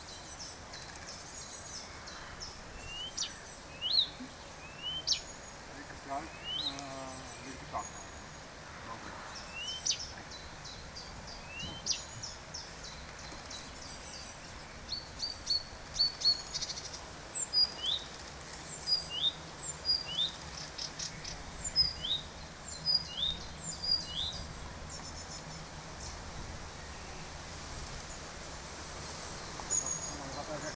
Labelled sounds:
Blyth's Reed Warbler (Acrocephalus dumetorum)
- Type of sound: song